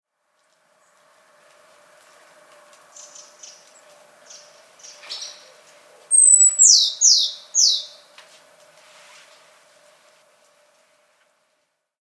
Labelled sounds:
Great Tit (Parus major)
- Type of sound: alarm call
- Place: Walheim, Baden-Württemberg, Germany
- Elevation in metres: 180
- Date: 2014-11-23
- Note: Alarm starts in distance with Wren and Blackbird. Reason unknown. Early morning in village